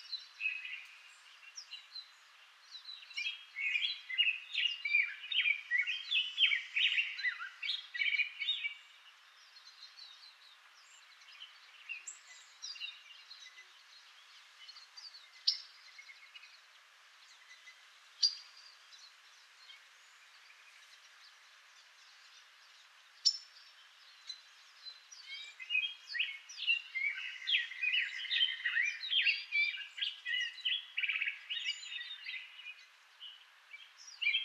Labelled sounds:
Black-headed Grosbeak (Pheucticus melanocephalus)